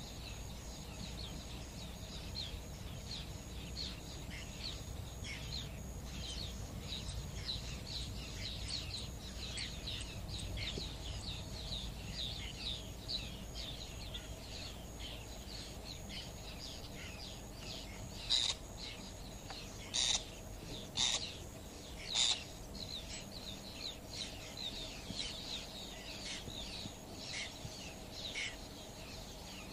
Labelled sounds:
Whiskered Tern (Chlidonias hybrida)